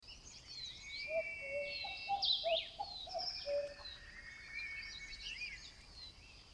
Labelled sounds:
Common Cuckoo (Cuculus canorus)
- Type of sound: call, song
- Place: 20th Mile, Pedong, West Bengal, India
- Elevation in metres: 1700
- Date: 2016-05-27 14:00